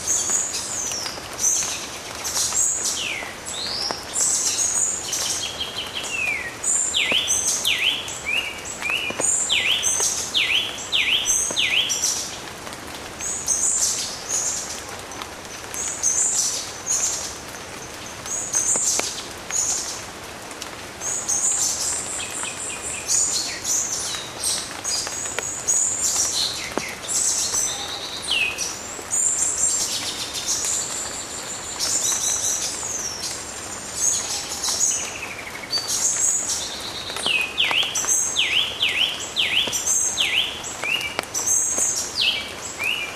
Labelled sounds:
Ochre-breasted Tanager (Chlorothraupis stolzmanni)
- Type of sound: song